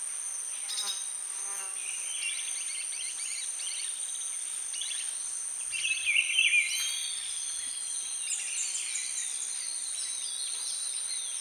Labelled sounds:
Rufous-browed Peppershrike (Cyclarhis gujanensis)
- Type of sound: song